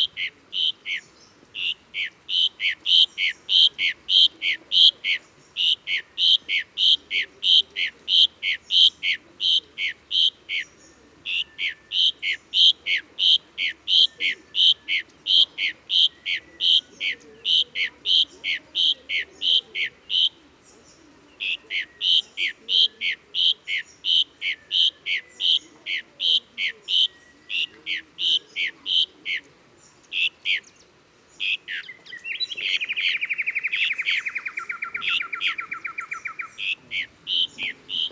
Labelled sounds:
Rüppell's Robin-Chat (Cossypha semirufa)
- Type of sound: call